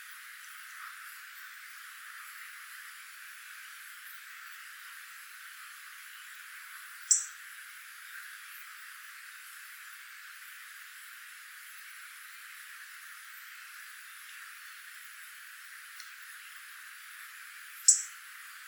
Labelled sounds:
European Robin (Erithacus rubecula)
- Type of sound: call